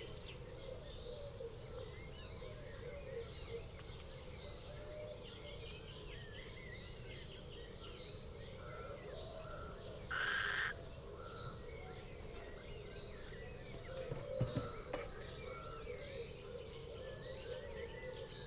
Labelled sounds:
Little Owl (Athene noctua)
- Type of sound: call